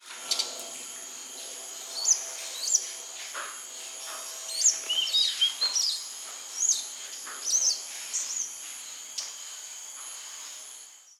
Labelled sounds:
Yellow-eared Spiderhunter (Arachnothera chrysogenys)
- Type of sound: call, subsong
- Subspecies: chrysogenys
- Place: Panti Bird Sanctuary, Johor, Malaysia
- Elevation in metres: 10
- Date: 2023-11-19 09:00
- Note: Most possibly this species - based on similar vocalisation recorded by Peter Boesman. Not seen well through binoculars. Bird was displaying with wings opened on an African Tulip